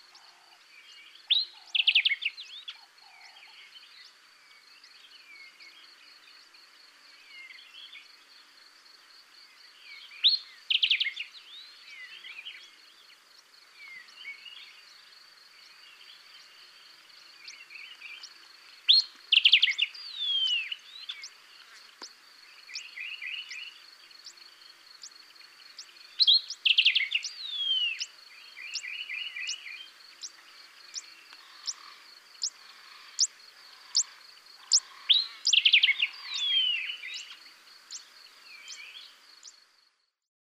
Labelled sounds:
Sombre Greenbul (Andropadus importunus)